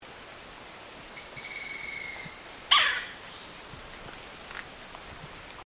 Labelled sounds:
Red-necked Woodpecker (Campephilus rubricollis)
- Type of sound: call
- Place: Cristalino Jungle Lodge-Francisco Trail, Alta Floresta, State of Mato Grosso, Brazil
- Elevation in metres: 260
- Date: 2018-11-07 08:00
- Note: About 50ft away in mid story of terra firme forest